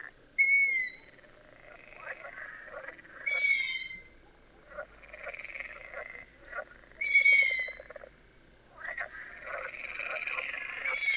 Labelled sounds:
Long-eared Owl (Asio otus)
- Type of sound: begging call